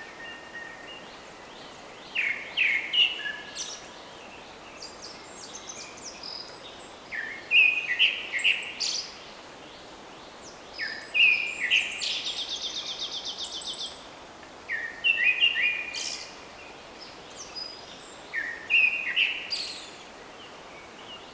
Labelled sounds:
Grey-backed Thrush (Turdus hortulorum)